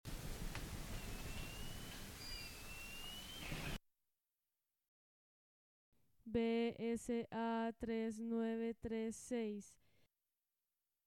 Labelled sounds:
Banded Antbird (Dichrozona cincta)
- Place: PNN Chiribiquete, mesay Alto, Colombia
- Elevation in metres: 350
- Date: 2000-01-01